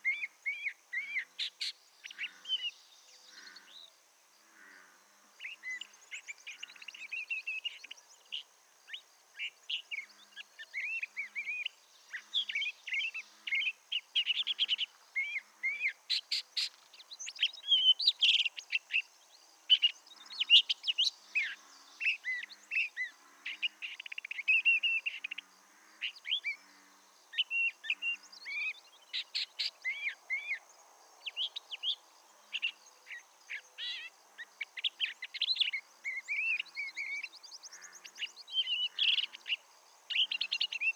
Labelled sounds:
Crissal Thrasher (Toxostoma crissale)